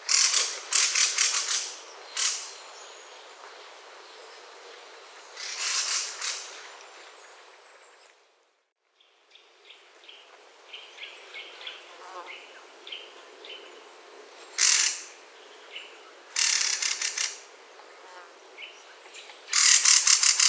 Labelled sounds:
Mistle Thrush (Turdus viscivorus)
- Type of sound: call